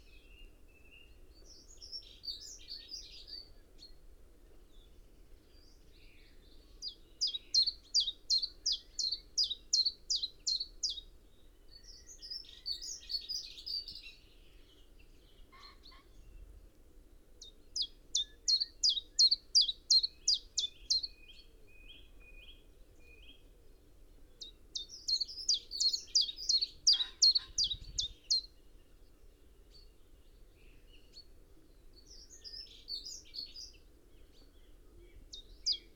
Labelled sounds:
Common Chiffchaff (Phylloscopus collybita)
- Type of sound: song